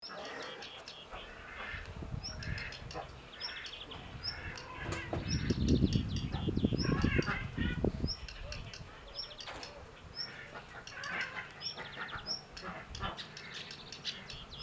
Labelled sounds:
Black Redstart (Phoenicurus ochruros)
- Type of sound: call
- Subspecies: gibraltariensis
- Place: Toky, Pidvolochys'kyi district, Ternopil's'ka oblast, Ukraine
- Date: 2019-04-22 18:05